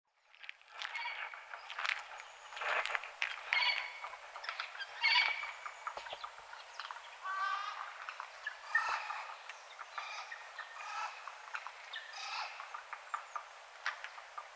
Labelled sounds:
Eurasian Jay (Garrulus glandarius)
- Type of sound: call, imitation
- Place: Gmina Iłowo-Osada (near Iłowo-Osada), Działdowo County, Warmian-Masurian Voivodeship, Poland
- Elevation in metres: 150
- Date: 2014-02-22 10:30
- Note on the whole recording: 3-4 birds high in the crowns of spruce. Habitat: old mixed forest